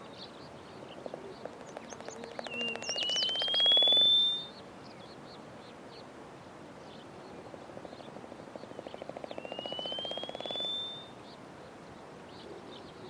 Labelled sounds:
Eastern Clapper Lark (Mirafra fasciolata)
- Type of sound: flight call
- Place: Aberdeen Plain, Western District, Eastern Cape, South Africa
- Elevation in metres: 460
- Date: 2018-11-04 09:30
- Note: Bird seen doing an aerial display on a flat Karoo plain in spring